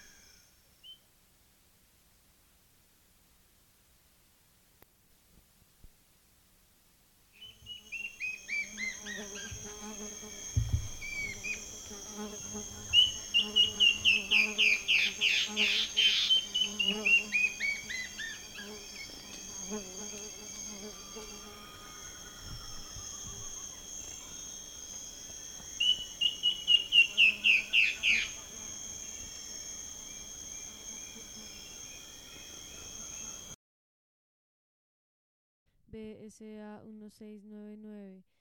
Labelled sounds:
Imeri Warbling Antbird (Hypocnemis flavescens)